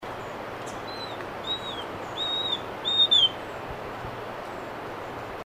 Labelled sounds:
Rufous-throated Bronze Cuckoo (Chrysococcyx ruficollis)
- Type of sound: song
- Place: Papua New Guinea 'Ambua Lodge', Southern Highlands, Papua New Guinea
- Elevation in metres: 2100
- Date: 2009-07-25 14:30